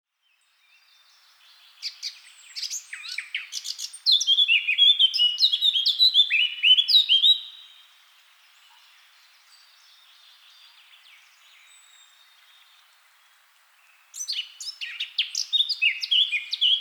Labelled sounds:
Eurasian Blackcap (Sylvia atricapilla)
- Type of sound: song
- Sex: male
- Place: Gmina Iłowo-Osada (near Iłowo-Osada), Działdowo County, Warmian-Masurian Voivodeship, Poland
- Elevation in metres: 150
- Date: 2014-04-22 10:00
- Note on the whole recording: Same bird XC175864. Habitat: mixed forest